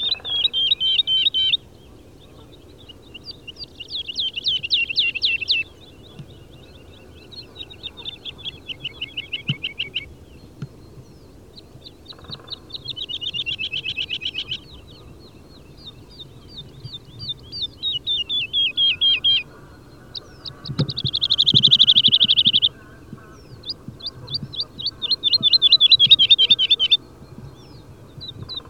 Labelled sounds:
Woodlark (Lullula arborea)
- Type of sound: song